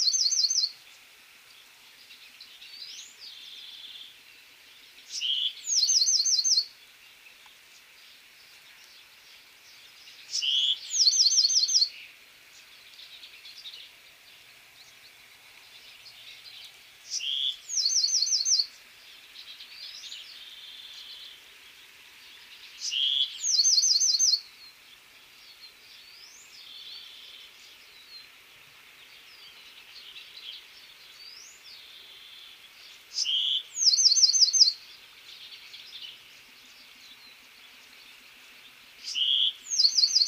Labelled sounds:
Bewick's Wren (Thryomanes bewickii)
- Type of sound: song